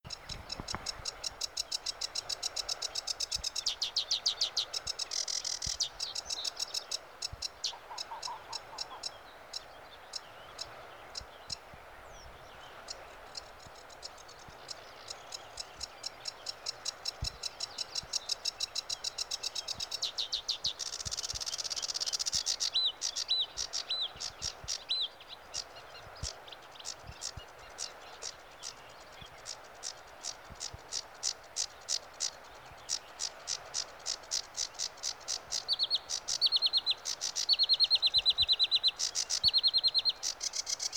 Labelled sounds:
Sedge Warbler (Acrocephalus schoenobaenus)
- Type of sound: song
- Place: Gedser, Kroghage, Denmark
- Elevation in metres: 2
- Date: 2010-06-05 05:27